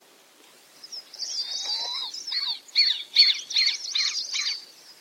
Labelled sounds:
Blood Pheasant (Ithaginis cruentus)
- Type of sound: song
- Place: Qinghai; Nanqian Forest, China
- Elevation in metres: 3500
- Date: 2005-06-14
- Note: Previously published on AVoCet as AV4223. Certainty: not specifically indicated; recordist normally sees birds recorded and indicates if any question; distinctive. ID determined by: 100%. GPS: Threatened Birds of Asia. Habitat: in quite open grassy area, calling from rocks, quite exposed. noise reduction